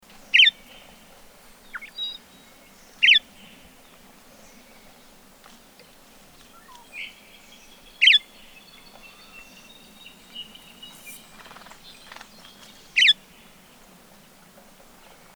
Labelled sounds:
Grey Silky-flycatcher (Ptiliogonys cinereus)
- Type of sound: call
- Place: Reserva de la Chara Pinta (Tufted Jay Preserve), Sinaloa, Mexico
- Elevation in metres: 2200
- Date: 2015-04-15 07:27